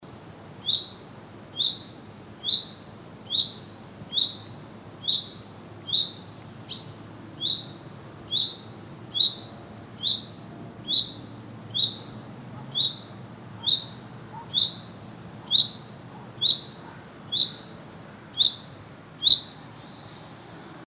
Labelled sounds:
Common Chaffinch (Fringilla coelebs)
- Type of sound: call
- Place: Nyrup Hegn, Denmark
- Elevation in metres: 20
- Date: 1982-06-03